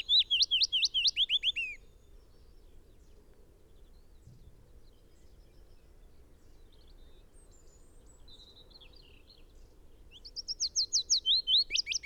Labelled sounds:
Willow Warbler (Phylloscopus trochilus)
- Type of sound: song